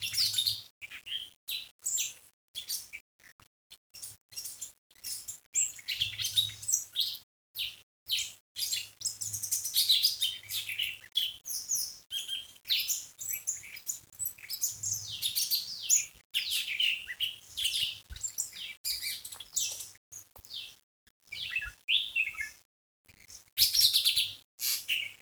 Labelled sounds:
Golden-fronted Leafbird (Chloropsis aurifrons)
- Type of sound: begging call
- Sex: male
- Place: Tungareshwar Wildlife Sanctuary, Thane, Maharashtra, India
- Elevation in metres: 110
- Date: 2020-11-28 10:00
- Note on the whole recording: There were two birds: one appeared to be feeding the other that was exhibiting 'begging' behaviour